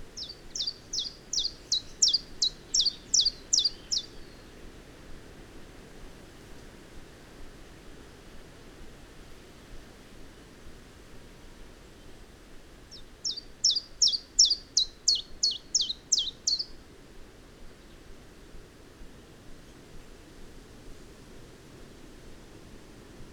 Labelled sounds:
Common Chiffchaff (Phylloscopus collybita)
- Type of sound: song